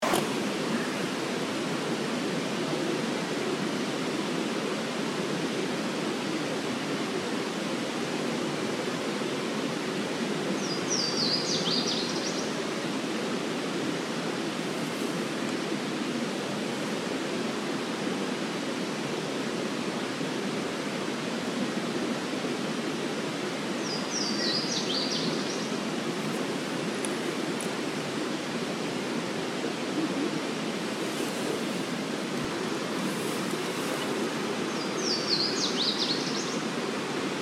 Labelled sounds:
Louisiana Waterthrush (Parkesia motacilla)
- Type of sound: song
- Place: Ithaca, Tompkins County, New York, United States
- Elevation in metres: 190
- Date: 2021-04-18 09:00
- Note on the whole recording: There was roaring Six Mile creek and bird was moving in the top of the trees